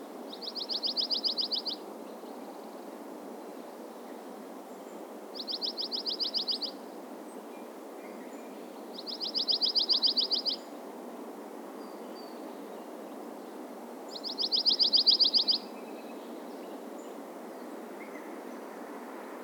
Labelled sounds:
Dark-eyed Junco (Junco hyemalis)
- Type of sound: song